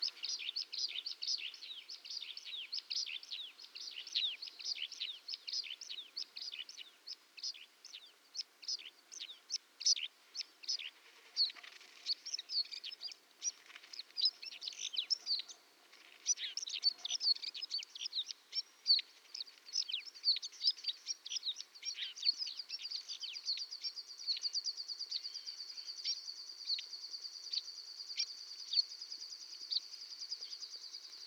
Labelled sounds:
White-winged Snowfinch (Montifringilla nivalis)
- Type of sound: song
- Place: Le Reposoir, Haute-Savoie, Auvergne-Rhône-Alpes, France
- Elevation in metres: 2100
- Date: 2020-06-08 7:00